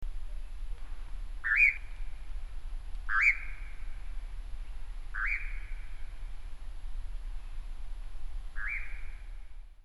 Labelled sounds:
European Nightjar (Caprimulgus europaeus)
- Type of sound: call
- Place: Kausa, Heinola, Finland
- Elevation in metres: 110
- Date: 1984-06-17